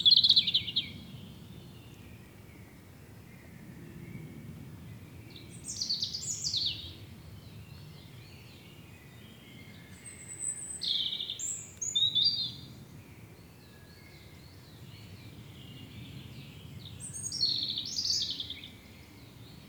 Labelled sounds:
European Robin (Erithacus rubecula)
- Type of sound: song